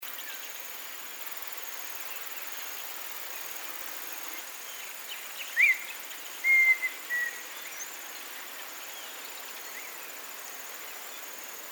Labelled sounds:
Red-winged Tinamou (Rhynchotus rufescens)
- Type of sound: song
- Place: Viru Viru International Airport, Andrés Ibáñez Province, Santa Cruz, Bolivia
- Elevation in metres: 380
- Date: 2014-09-07 08:00
- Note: Natural song from unseen bird in scrubby fields at edge of airport property